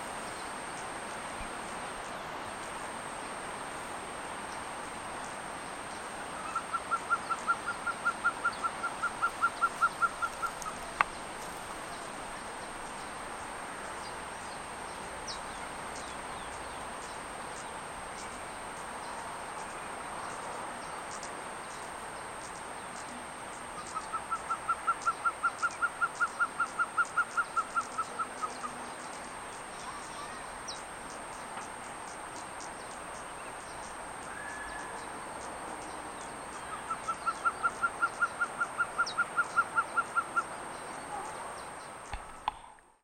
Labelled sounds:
Pacific Pygmy Owl (Glaucidium peruanum)
- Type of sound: call